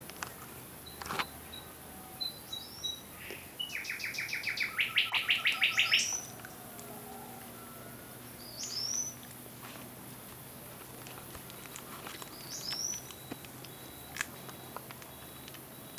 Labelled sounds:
Banded Wren (Thryophilus pleurostictus)
- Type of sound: song
- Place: Chalatenango, El Salvador
- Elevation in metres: 1100
- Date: 2016-06-18 11:00